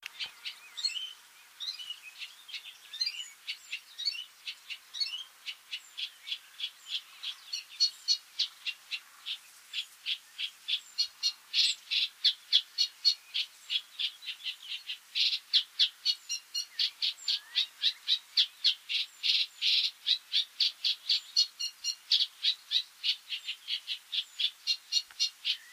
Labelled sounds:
Eurasian Reed Warbler (Acrocephalus scirpaceus)
- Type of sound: song
- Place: Cherwell (near Noke), Oxfordshire, England, United Kingdom
- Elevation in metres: 60
- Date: 2014-05-31 16:00
- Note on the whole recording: Unusual notes at the beginning, noticeable pick up in energy from about (1:55 ) mark